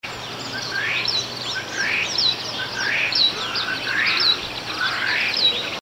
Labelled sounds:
Double-spurred Spurfowl (Pternistis bicalcaratus)
- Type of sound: call
- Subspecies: adamauae
- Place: Hotel Mondial, Bamenda, Cameroon
- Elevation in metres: 1300
- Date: 2012-04-04
- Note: from a bird farther up hill responded to at the end